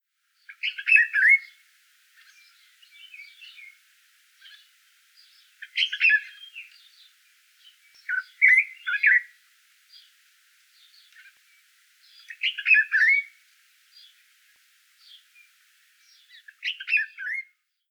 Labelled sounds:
African Red-eyed Bulbul (Pycnonotus nigricans)
- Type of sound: call
- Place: Klerksdorp, Southern DC, North West, South Africa
- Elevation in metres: 1400
- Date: 2019-09-05 06:00
- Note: Thick suburban vegetation